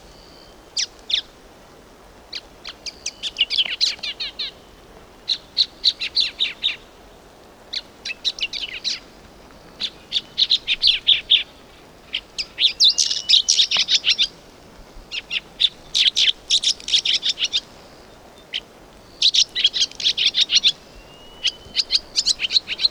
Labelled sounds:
Melodious Lark (Mirafra cheniana)